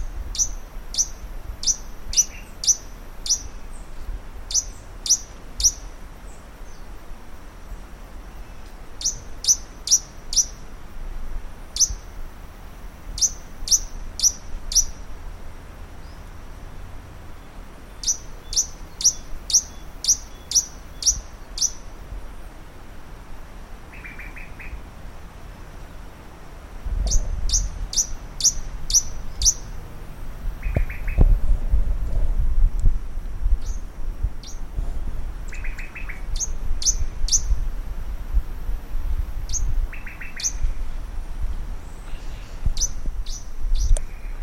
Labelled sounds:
Brown Violetear (Colibri delphinae)
- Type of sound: song?